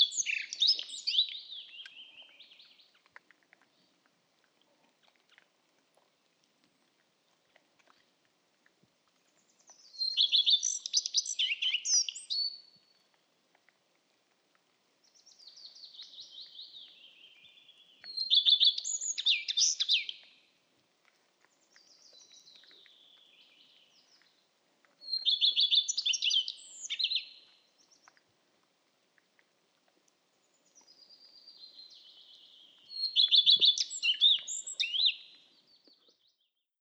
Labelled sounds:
Common Redstart (Phoenicurus phoenicurus)
- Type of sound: song